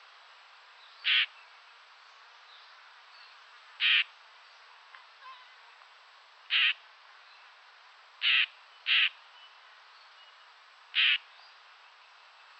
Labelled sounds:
Rose-throated Tanager (Piranga roseogularis)
- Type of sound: call
- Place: Sendero de Xocen, Mexico
- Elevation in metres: 30
- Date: 2016-08-12 16:00